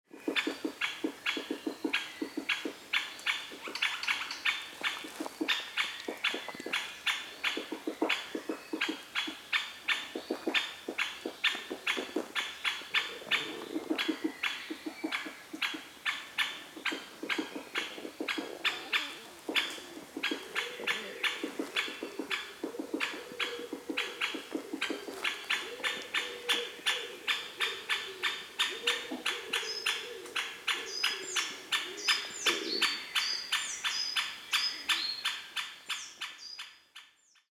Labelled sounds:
White-backed Woodpecker (Dendrocopos leucotos)
- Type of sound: alarm call, call, drumming
- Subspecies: carpathicus
- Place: Gmina Krasiczyn (near Krasiczyn), przemyski, Podkarpackie, Poland
- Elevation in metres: 220
- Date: 2017-04-29 11:10